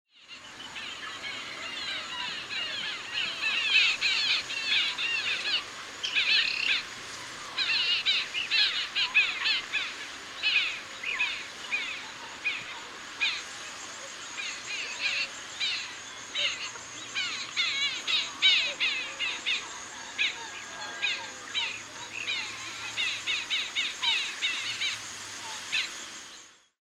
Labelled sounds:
Hartlaub's Babbler (Turdoides hartlaubii)
- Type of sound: call
- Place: Rundu area, Namibia
- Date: 2016-11-16 18:30